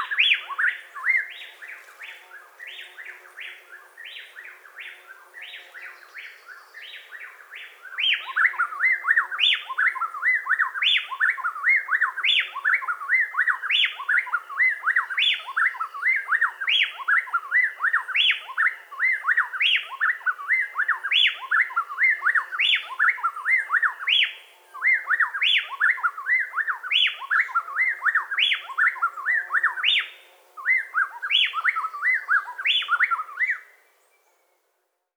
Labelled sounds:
Plain-tailed Wren (Pheugopedius euophrys)
- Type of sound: duet